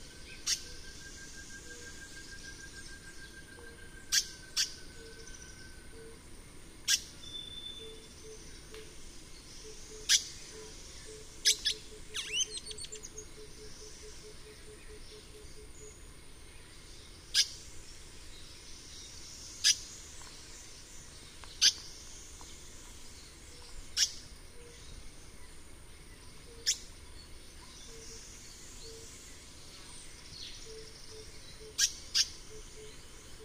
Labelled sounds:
Crested Malimbe (Malimbus malimbicus)
- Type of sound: call